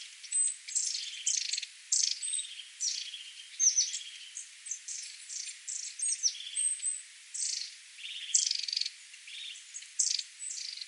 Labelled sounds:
Long-tailed Tit (Aegithalos caudatus)